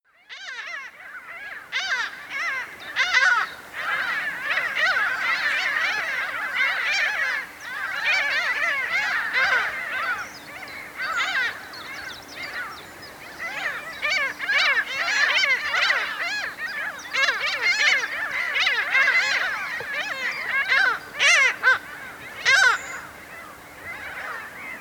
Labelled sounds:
Mediterranean Gull (Ichthyaetus melanocephalus)
- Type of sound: flight call
- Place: Kruibeke, Oost-Vlaanderen, Vlaanderen, Belgium
- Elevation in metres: 0
- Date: 2020-03-19 11:00
- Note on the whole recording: A flock of ± 50 individuals foraging on insects in flight after the sun broke through